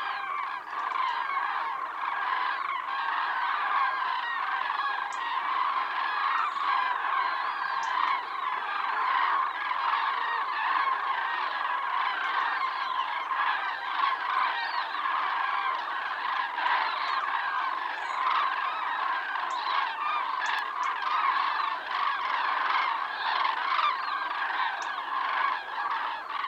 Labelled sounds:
Common Crane (Grus grus)
- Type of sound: call